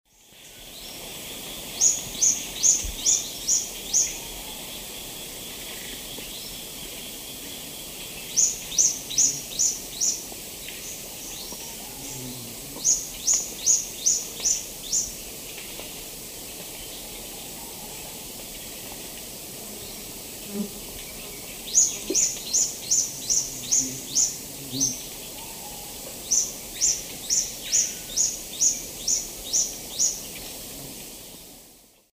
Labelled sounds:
Rufous-tailed Stipplethroat (Epinecrophylla erythrura)
- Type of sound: song
- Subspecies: erythrura
- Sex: male
- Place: Orellana: 'Maxus' road km 37 (27 km SSE Pompeya), Ecuador
- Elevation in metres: 275